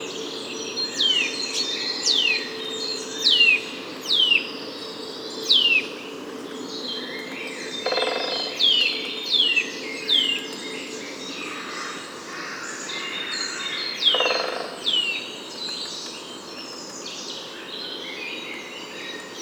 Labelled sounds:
Eurasian Nuthatch (Sitta europaea)
- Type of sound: song
- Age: adult
- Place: Norsey Wood, Essex, United Kingdom
- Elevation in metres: 90
- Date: 2024-03-18 06:45
- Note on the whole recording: The bird was high in the canopy in this small wood